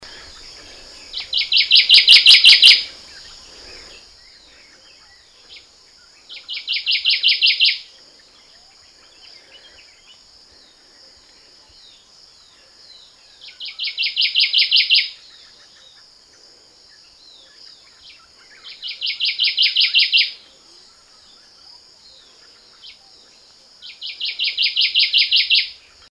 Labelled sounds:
Evergreen Forest Warbler (Bradypterus lopezi)
- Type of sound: song
- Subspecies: camerunensis
- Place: Mount Cameroon, Cameroon
- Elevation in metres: 1500
- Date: 2012-03-27
- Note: lopezi group consisting of lopezi, camerunensis, barakae, and manengubae were considered separate from the mariae group consisting of mariae, usambarae, ufipae, granti, and boultoni. Sounds somewhat similar to Bangwa Forest Warbler. I'm breathing heavy after bushwacking through some underbrush to get to the edge of the clearing it was singing in. Covered in chest high ferns where it was skulking at the far edge